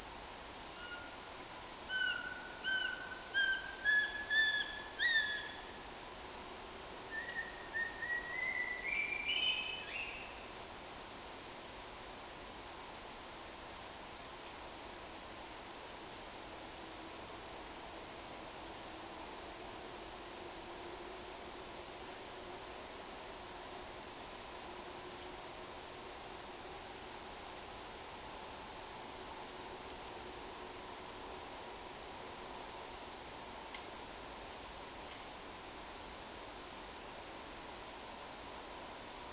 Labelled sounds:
Eurasian Pygmy Owl (Glaucidium passerinum)
- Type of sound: alarm call, call
- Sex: female, male
- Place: Dresdner Heide, Dresden, Sachsen, Germany
- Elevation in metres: 260
- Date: 2022-09-05 05:58
- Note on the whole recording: 0:00 male scale 0:07 female (?) scale 0:39 hooting 0:44 female sounds / Konfliktgesang 0:47 giu-sequence